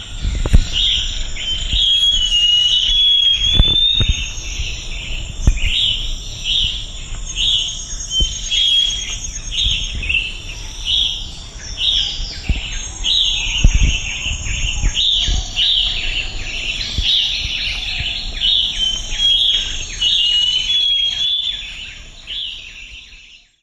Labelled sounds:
Yellow-bellied Bulbul (Alophoixus phaeocephalus)
- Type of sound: song